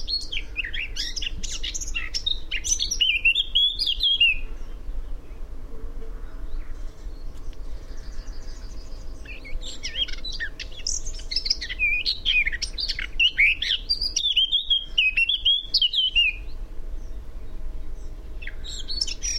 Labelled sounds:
Eurasian Blackcap (Sylvia atricapilla)